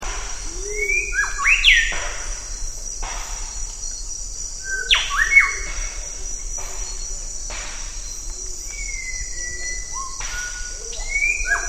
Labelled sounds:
Arafura Shrikethrush (Colluricincla megarhyncha)
- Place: FakFak Mountains, Papua, Indonesia
- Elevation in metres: 400
- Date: 2009-06-24